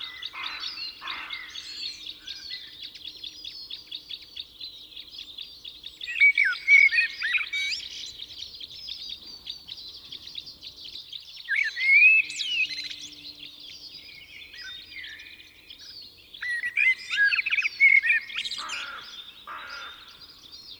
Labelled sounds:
Common Blackbird (Turdus merula)
- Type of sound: song